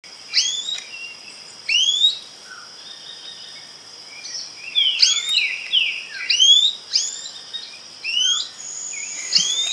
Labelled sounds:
Ochre-cheeked Spinetail (Synallaxis scutata)
- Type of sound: song
- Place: Silvânia, Goiás, Floresta Nacional de Silvânia., Brazil
- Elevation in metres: 950
- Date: 2018-09-30 8:55